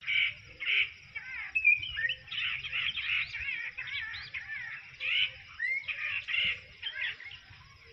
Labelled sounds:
Hildebrandt's Starling (Lamprotornis hildebrandti)
- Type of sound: song
- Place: Mandegee farm, oloitoktok, Kenya
- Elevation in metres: 1500
- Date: 2020-10-26 17:08